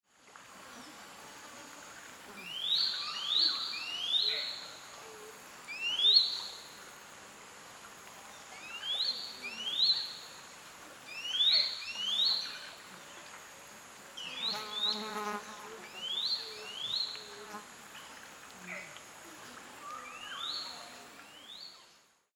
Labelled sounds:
Boyer's Cuckooshrike (Coracina boyeri)
- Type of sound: call
- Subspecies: boyeri
- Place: Iniok, East Sepik Province, Papua New Guinea
- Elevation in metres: 45
- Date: 2010-06-15 17:45